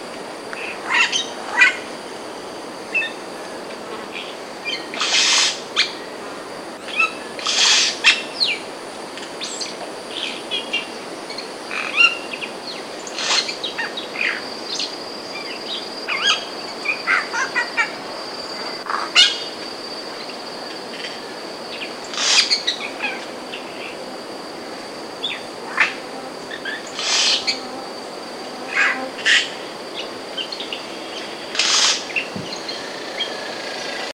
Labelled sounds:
Yellow-rumped Cacique (Cacicus cela)
- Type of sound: call